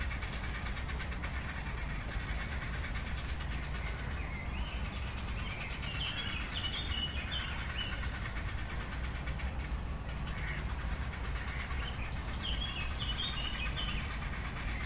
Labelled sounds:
Grey Heron (Ardea cinerea)